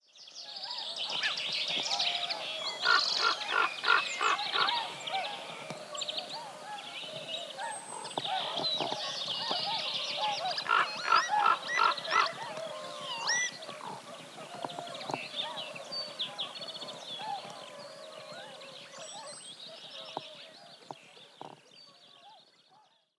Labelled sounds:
Northern Raven (Corvus corax)
- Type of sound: flight call
- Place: Haeska, Matsalu National Park, Estonia
- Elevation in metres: 0
- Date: 2017-04-07 07:04